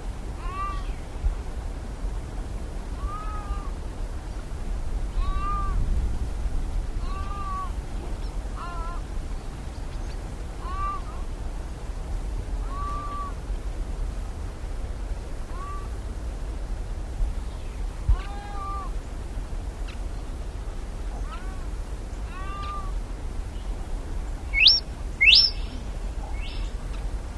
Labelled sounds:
Andean Tinamou (Nothoprocta pentlandii)
- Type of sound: song